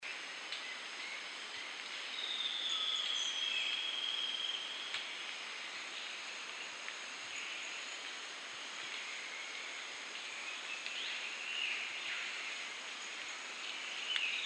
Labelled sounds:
Chestnut-winged Foliage-gleaner (Dendroma erythroptera)
- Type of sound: song
- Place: Rio Juruena, Parque Nacional do Juruena, Apiacás, Mato Grosso, Brazil
- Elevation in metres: 130
- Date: 2008-03-04 7:25